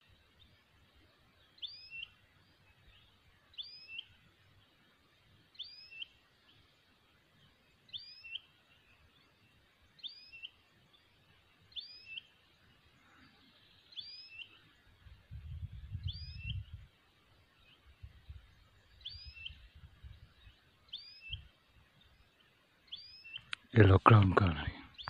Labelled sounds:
Yellow-crowned Canary (Serinus flavivertex)
- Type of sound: call
- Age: adult
- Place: Rongai, Rombo, Kilimanjaro Region, Tanzania
- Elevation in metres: 2000
- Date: 2021-03-07 9:51
- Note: a single bird on top of a pine tree